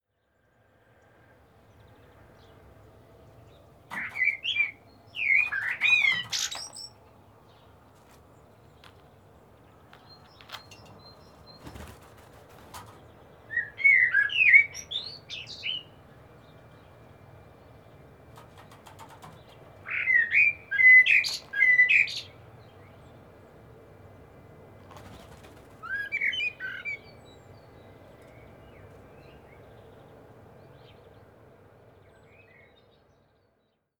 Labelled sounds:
Common Blackbird (Turdus merula)
- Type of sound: song
- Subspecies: merula
- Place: Hochdorf / Enz, Baden-Württemberg, Germany
- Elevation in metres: 360
- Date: 2022-03-20 08:58